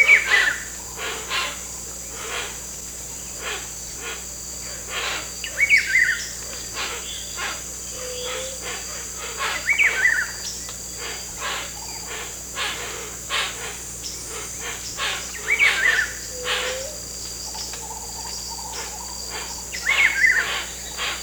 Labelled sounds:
Rufous-browed Peppershrike (Cyclarhis gujanensis)
- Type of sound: song